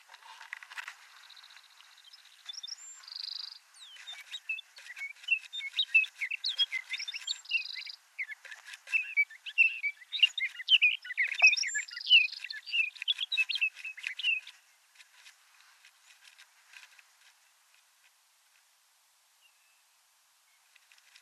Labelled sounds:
Sage Thrasher (Oreoscoptes montanus)
- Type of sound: song